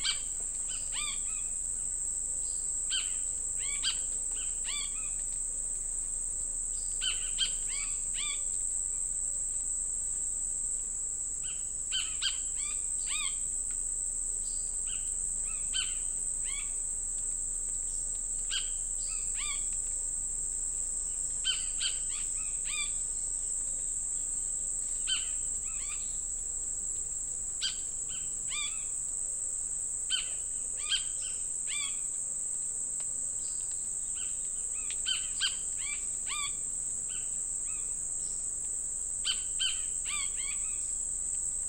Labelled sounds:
Plain-crowned Spinetail (Synallaxis gujanensis)
- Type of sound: song